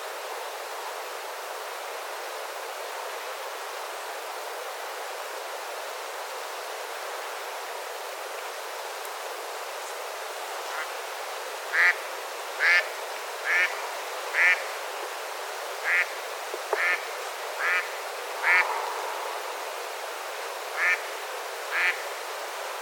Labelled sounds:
Mallard (Anas platyrhynchos)
- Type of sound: call